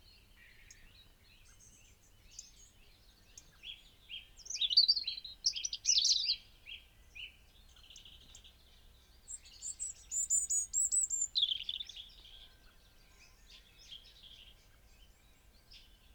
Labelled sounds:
European Robin (Erithacus rubecula)
- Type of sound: song